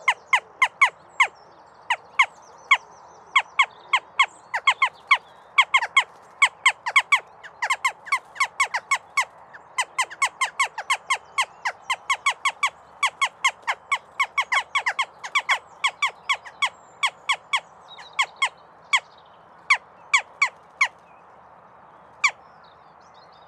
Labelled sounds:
Western Jackdaw (Coloeus monedula)
- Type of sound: call